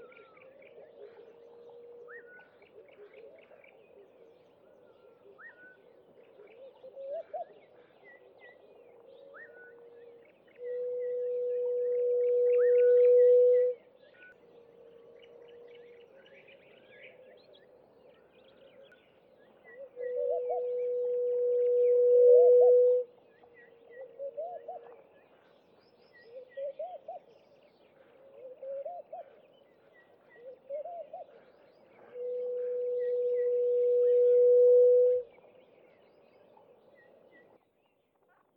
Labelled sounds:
Buff-spotted Flufftail (Sarothrura elegans)